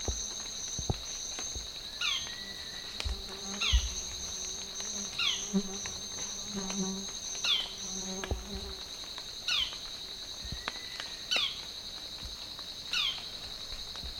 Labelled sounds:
Saffron-crested Tyrant-Manakin (Neopelma chrysocephalum)